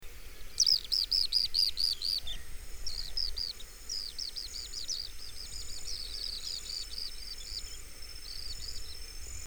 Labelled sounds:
Grey-rumped Swift (Chaetura cinereiventris)
- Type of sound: song
- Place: Forestal Belga (Cruce Caballero), San Pedro, Misiones, Argentina
- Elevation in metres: 420
- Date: 2019-10-14 14:00
- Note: BLL525-03 "AVES ARGENTINAS/AOP Inventario Fauna"